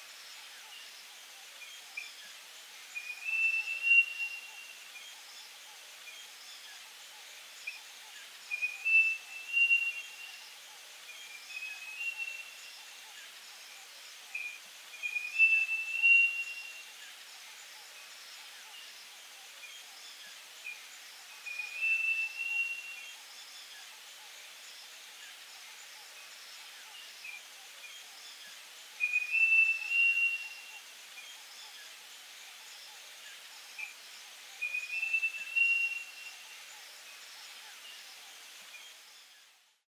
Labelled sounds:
Scaly-breasted Illadopsis (Illadopsis albipectus)
- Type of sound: song